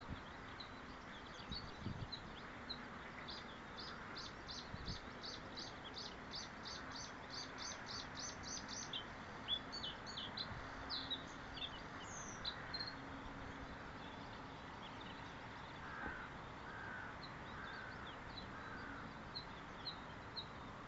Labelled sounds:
Bluethroat (Luscinia svecica)
- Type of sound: song
- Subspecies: volgae
- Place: Novocheboksarsk, gorod Novocheboksarsk, Chuvashia, Russian Federation
- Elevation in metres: 80
- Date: 2013-05-17 05:30